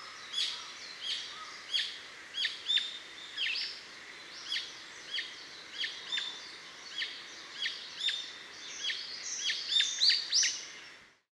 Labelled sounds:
Brown-eared Bulbul (Hypsipetes amaurotis)
- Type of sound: song